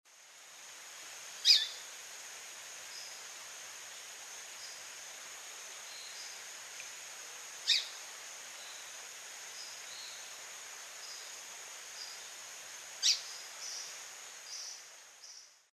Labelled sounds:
Variable Seedeater (Sporophila corvina)
- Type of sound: call
- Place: Tipitapa, Nicaragua
- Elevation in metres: 0